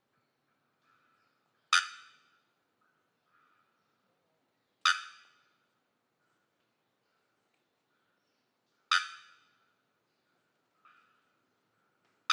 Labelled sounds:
Bearded Bellbird (Procnias averano)
- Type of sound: song